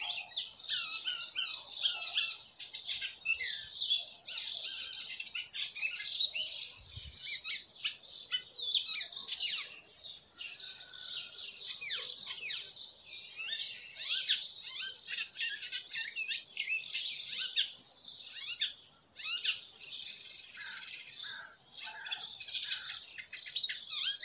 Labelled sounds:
Icterine Warbler (Hippolais icterina)
- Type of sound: song
- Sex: male
- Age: adult
- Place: Kupina, Općina Oprisavci, Brodsko-posavska županija, Croatia
- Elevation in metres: 80
- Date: 2021-05-23 08:30